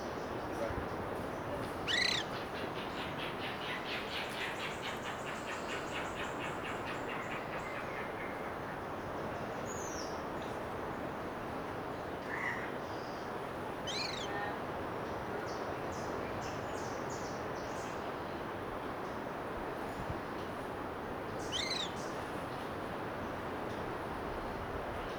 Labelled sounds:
Seychelles Magpie-Robin (Copsychus sechellarum)
- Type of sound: call
- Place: Cousin Island Special Reserve, Seychelles
- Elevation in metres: 20
- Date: 2022-01-23 10:30